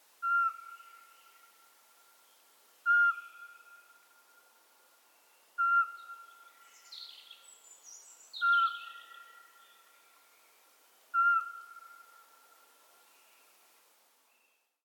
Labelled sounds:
Eurasian Pygmy Owl (Glaucidium passerinum)
- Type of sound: song